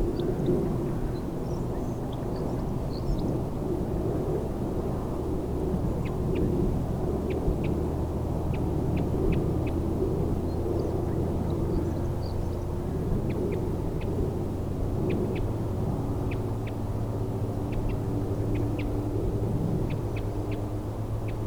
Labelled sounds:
Parrot Crossbill (Loxia pytyopsittacus)